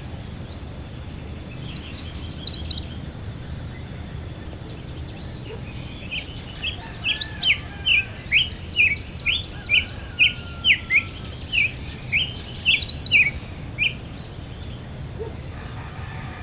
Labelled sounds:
Slate-throated Whitestart (Myioborus miniatus)
- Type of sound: song